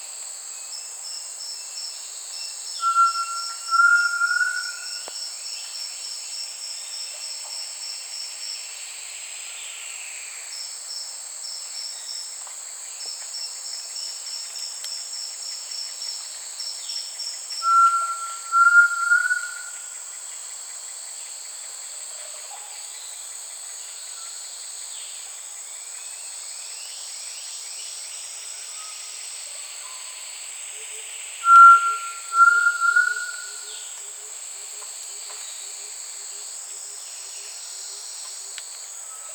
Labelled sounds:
Undulated Tinamou (Crypturellus undulatus)
- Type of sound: song
- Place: Sani Lodge, Sucumbíos, Ecuador
- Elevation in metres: 240
- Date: 2019-06-26 09:30